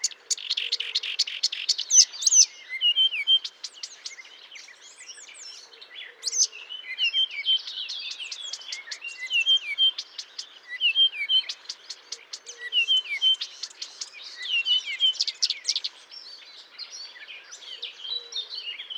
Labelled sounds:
Blyth's Reed Warbler (Acrocephalus dumetorum)
- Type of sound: song